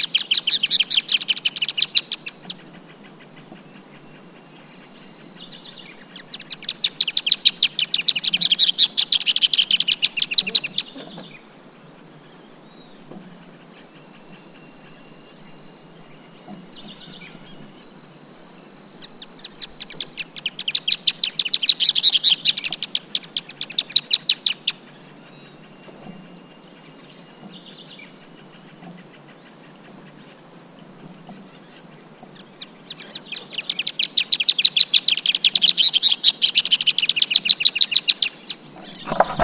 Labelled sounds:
Band-tailed Hornero (Furnarius figulus)